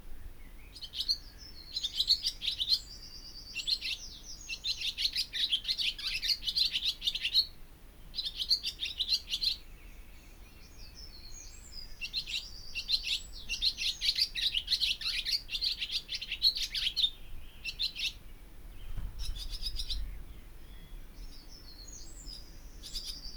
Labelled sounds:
Barn Swallow (Hirundo rustica)
- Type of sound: song
- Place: Ryedale District (near Helperthorpe), North Yorkshire, England, United Kingdom
- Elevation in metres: 80
- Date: 2017-07-05 03:50